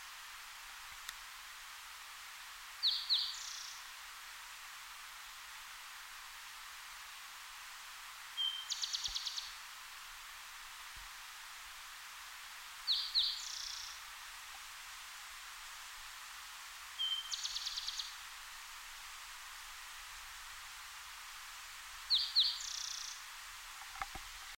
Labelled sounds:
Spotted Towhee (Pipilo maculatus)
- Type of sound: song